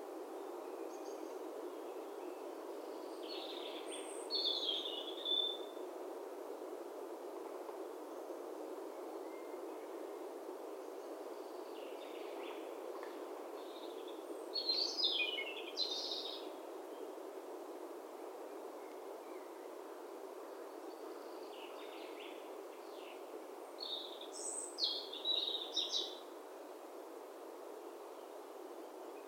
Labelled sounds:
European Robin (Erithacus rubecula)
- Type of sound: song